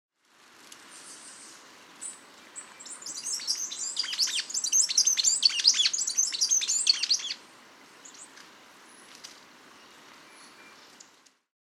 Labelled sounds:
Yellow-thighed Brushfinch (Atlapetes tibialis)
- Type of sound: song
- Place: Sendero los Quetzales (Cerro Punta side), Panama
- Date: 2015-03-02 7:00